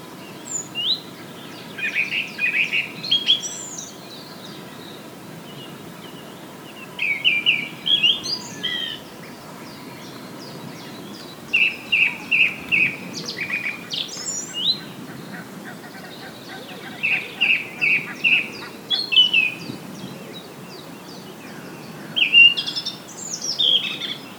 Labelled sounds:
Song Thrush (Turdus philomelos)
- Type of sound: song